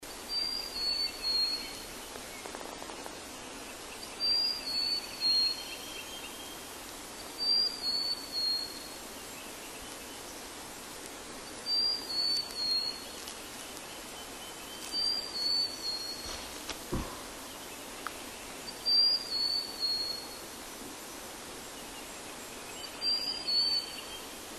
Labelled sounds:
Mountain Chickadee (Poecile gambeli)
- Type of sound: song
- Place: Shuttleworth Creek Rd, Okanagan, British Columbia, Canada
- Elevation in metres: 1500
- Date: 2012-05-28 07:30